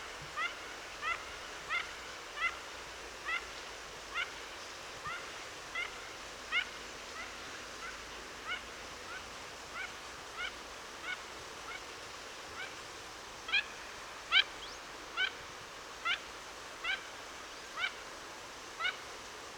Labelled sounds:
Mandarin Duck (Aix galericulata)